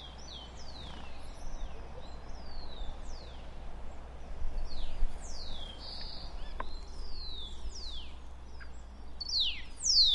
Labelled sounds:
Rufous-collared Sparrow (Zonotrichia capensis)
- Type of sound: song